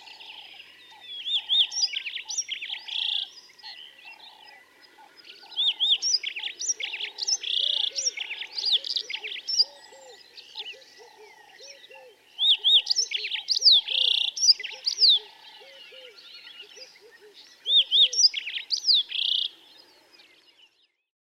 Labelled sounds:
Streaky-headed Seedeater (Crithagra gularis)
- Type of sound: song